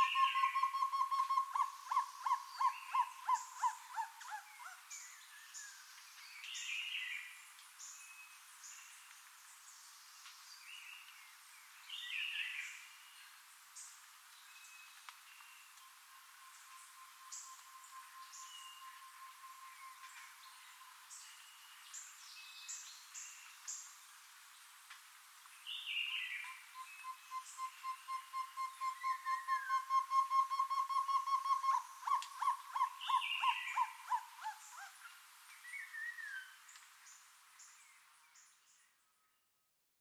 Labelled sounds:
Short-tailed Antthrush (Chamaeza campanisona)
- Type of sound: song